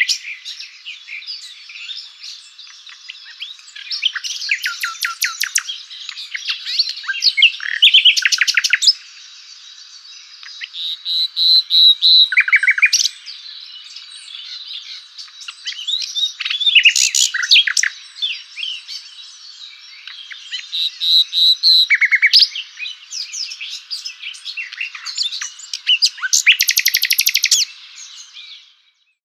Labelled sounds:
Common Nightingale (Luscinia megarhynchos)
- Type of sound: song